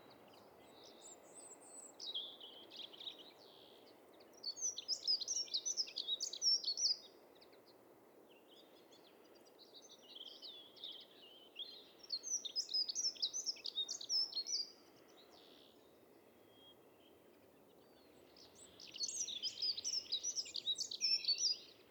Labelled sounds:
Dunnock (Prunella modularis)
- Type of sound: song